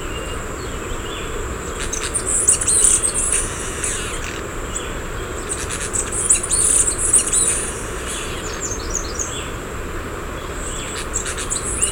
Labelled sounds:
Slaty Finch (Haplospiza rustica)
- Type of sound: song